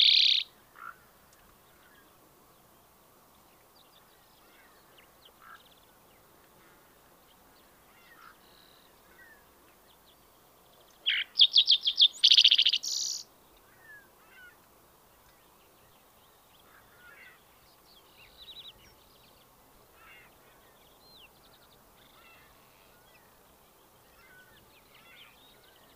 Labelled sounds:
Green-tailed Towhee (Pipilo chlorurus)
- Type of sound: song